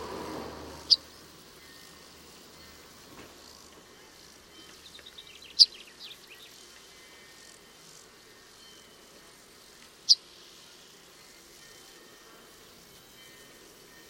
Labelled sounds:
Yellowhammer (Emberiza citrinella)
- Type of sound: call
- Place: Crest-Voland, Savoie, Auvergne-Rhône-Alpes, France
- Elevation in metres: 1500
- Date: 2015-07-09 17:30